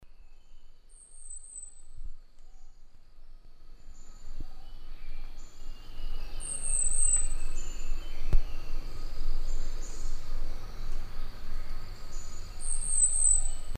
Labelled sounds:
Sulawesi Bush Warbler (Locustella castanea)
- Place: Sulawesi, Lore Lindu, Danau Tambing, Indonesia
- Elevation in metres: 1700
- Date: 2011-08-09 07:05
- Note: taxa currently within castaneus will be split in the near future - birds in the Moluccas are different to those in Sulawesi